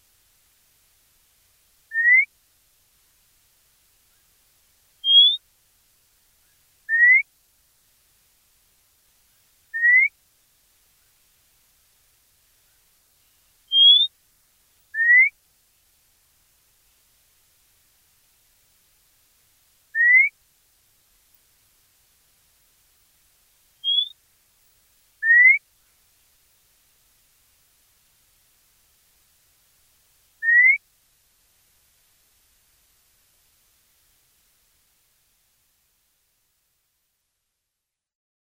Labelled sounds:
White Monjita (Xolmis irupero)
- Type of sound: song